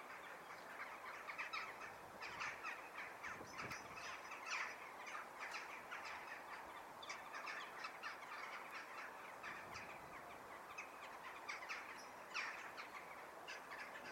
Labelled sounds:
Western Jackdaw (Coloeus monedula)